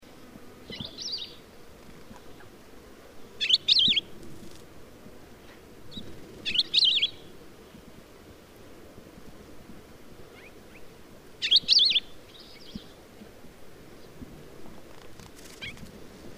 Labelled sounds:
Thekla's Lark (Galerida theklae)
- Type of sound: call
- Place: Spain Caleta Cigonya, Menorca, Illes Balears, Spain
- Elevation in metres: 20
- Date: 2012-07-25 7:55